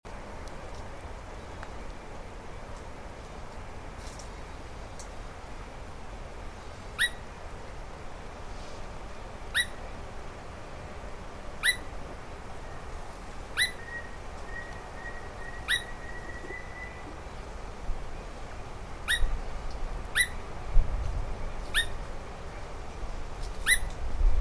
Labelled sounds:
Blackish Tapaculo (Scytalopus latrans)
- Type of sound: call
- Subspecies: latrans
- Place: RNA El Colibrí del Sol, Páramo de Frontino, Antioquia, Colombia
- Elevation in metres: 3500
- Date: 2016-04-16 14:00
- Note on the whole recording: Juvenile calling from within bamboo, a few cm above ground